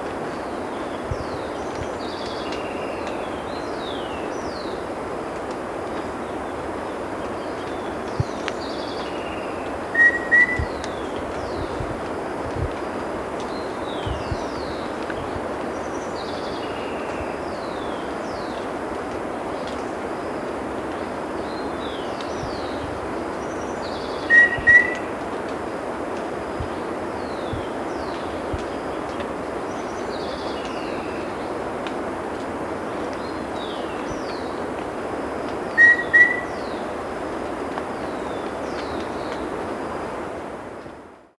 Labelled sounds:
Rufous-breasted Antthrush (Formicarius rufipectus)
- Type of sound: song